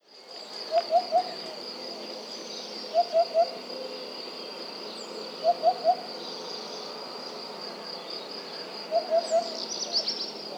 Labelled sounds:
Eurasian Hoopoe (Upupa epops)
- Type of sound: song
- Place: Lescure-d'Albigeois, Tarn, Occitanie, France
- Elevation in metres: 240
- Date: 2020-04-18 12:10
- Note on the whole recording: High-pass filtered (350Hz, 6dB)